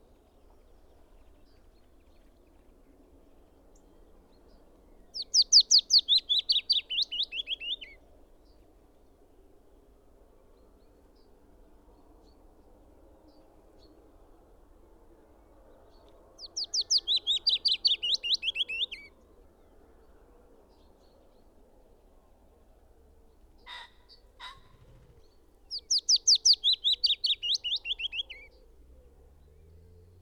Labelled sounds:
Willow Warbler (Phylloscopus trochilus)
- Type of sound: song